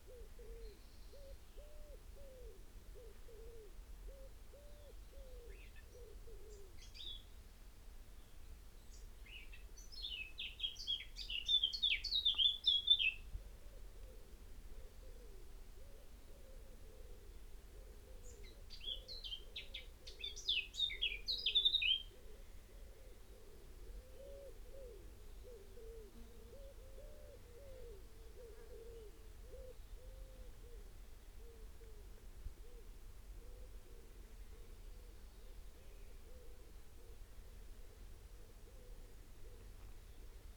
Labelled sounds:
Eurasian Blackcap (Sylvia atricapilla)
- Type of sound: song